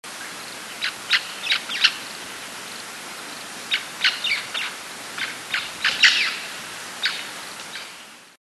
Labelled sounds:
Scaly-headed Parrot (Pionus maximiliani)
- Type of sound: flight call
- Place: Boraceia Biological Station, SP state, Brazil
- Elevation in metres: 825
- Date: 2000-06-01 14:24